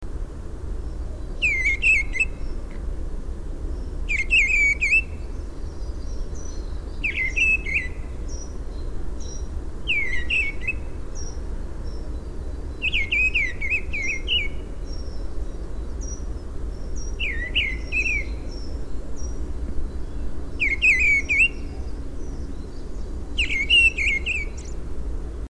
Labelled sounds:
Mistle Thrush (Turdus viscivorus)
- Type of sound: song
- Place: F44 - LA-CHAPELLE-SUR-ERDRE, La Grimaudiere, France
- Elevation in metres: 47
- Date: 2010-02-16